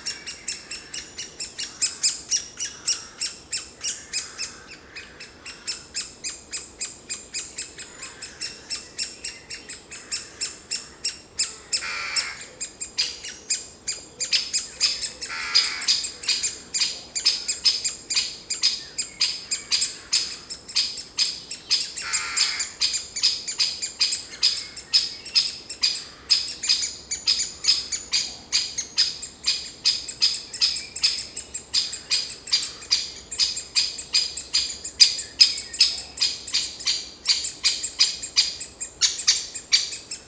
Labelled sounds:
Great Spotted Woodpecker (Dendrocopos major)